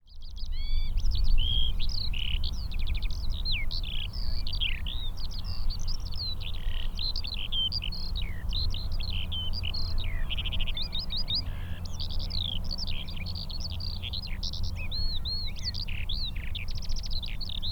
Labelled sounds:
Eurasian Skylark (Alauda arvensis)
- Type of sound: song
- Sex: male
- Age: adult
- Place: Tykocin, Podlaskie Voivodeship, Poland
- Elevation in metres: 110
- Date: 2024-04-05 08:00
- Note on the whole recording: habitat: meadow in a river valley; behaviour: male singing during flight